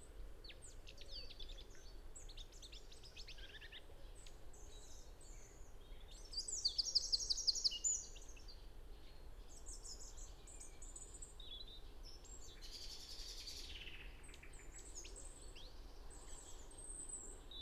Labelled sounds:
European Robin (Erithacus rubecula)
- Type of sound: song